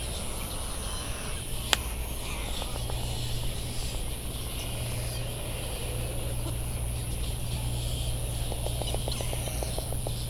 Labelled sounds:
Bonin Petrel (Pterodroma hypoleuca)